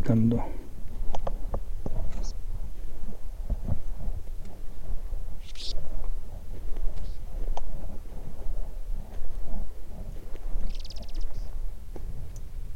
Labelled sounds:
Buff-winged Cinclodes (Cinclodes fuscus)
- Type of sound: song